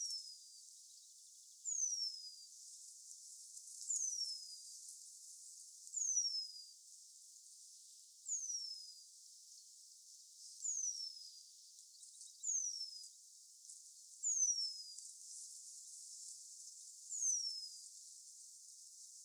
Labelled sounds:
Eurasian Penduline Tit (Remiz pendulinus)